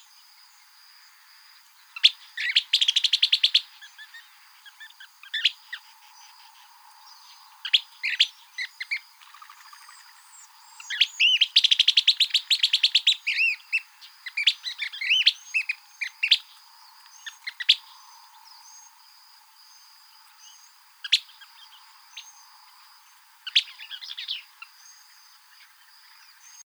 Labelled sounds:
Western Kingbird (Tyrannus verticalis)
- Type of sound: call